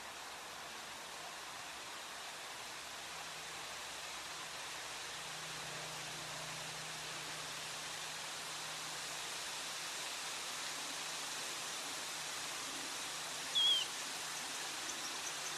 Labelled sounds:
Wood Warbler (Phylloscopus sibilatrix)
- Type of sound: call